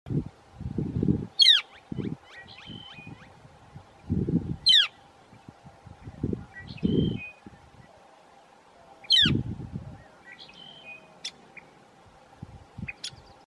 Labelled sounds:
Gilded Flicker (Colaptes chrysoides)
- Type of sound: call
- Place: Lincoln Ranch, Bill Williams River, Arizona, United States
- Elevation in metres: 260
- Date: 2015-05-30 06:30
- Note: "Peough" call, repeated three times. Juvenile bird seemed curious about the recordist